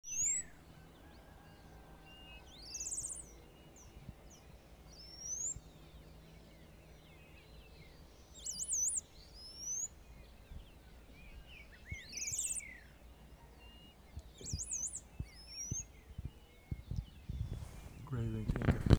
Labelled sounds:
Grey-winged Inca Finch (Incaspiza ortizi)
- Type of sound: song
- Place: Hacienda Limón, west of Balsas, Cajamarca, Peru
- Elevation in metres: 1600
- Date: 2006-12-09